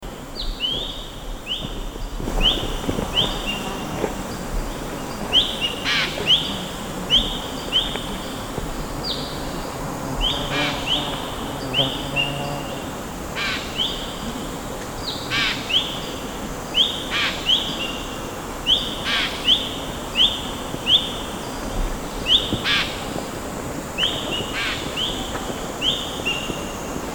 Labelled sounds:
Hair-crested Drongo (Dicrurus hottentottus)
- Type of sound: call
- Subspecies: brevirostris
- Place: hills near Changqing town, Shaanxi, China
- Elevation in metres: 1400
- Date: 2012-06-24 11:00
- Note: This species quite common in this area in hill forest, mostly seemed to be in small dispersed (family?) groups